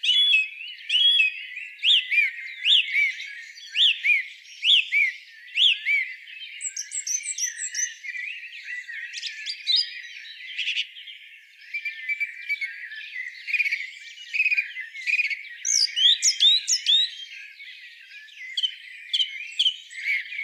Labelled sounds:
Song Thrush (Turdus philomelos)
- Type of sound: song